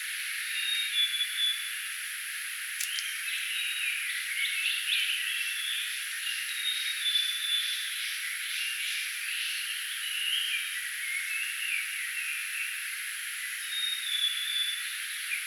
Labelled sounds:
Swynnerton's Robin (Swynnertonia swynnertoni)
- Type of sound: song
- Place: Vikongwa camp and general area, Ndundulu, Udzungwa Mts, Tanzania
- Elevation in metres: 1385
- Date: 2018-11-03 06:18
- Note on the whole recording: Volume increase using Audacity. Despite the noisy background (river) and the number of background species - I do feel it is rather easy to hear and pick out the distinct monotone three note song (sounds a bit sad)